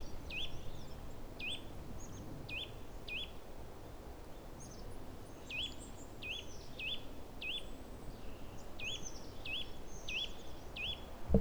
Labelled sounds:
Eurasian Nuthatch (Sitta europaea)
- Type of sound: alarm call, call
- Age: adult
- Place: Lagoa da Estacada, Portugal
- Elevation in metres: 0
- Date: 2023-03-17 11:11